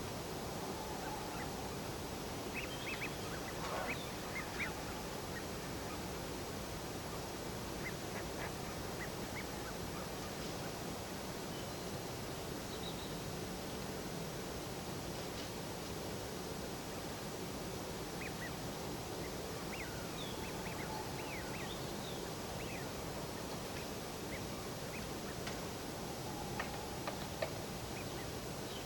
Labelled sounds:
Eurasian Wigeon (Mareca penelope)
- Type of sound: flight call, nocturnal flight call
- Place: Les Molières, Essonne, Île-de-France, France
- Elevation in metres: 170
- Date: 2021-03-24 22:30